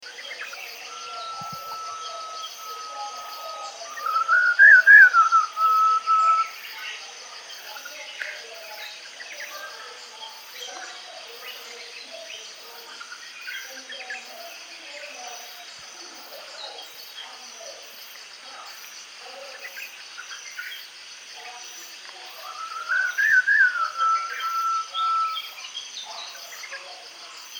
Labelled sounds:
Blue-shouldered Robin-Chat (Cossypha cyanocampter)
- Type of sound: song
- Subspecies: cyanocampter
- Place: Kakum NP (Abrufo Forest), Ghana
- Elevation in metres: 170
- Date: 2016-04-07